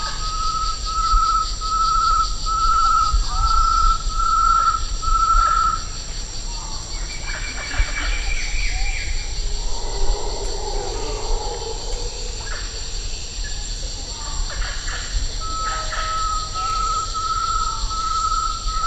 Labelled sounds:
Great Tinamou (Tinamus major)
- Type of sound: song